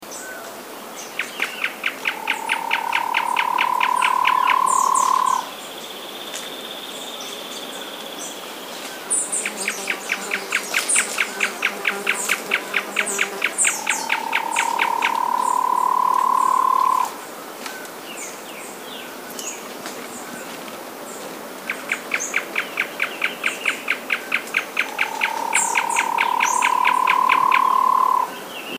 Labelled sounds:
White-breasted Tapaculo (Eleoscytalopus indigoticus)
- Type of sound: song
- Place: Rio Manso Protected Area, Brumadinho, Minas Gerais, Brazil
- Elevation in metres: 1000
- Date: 2012-08-03 08:58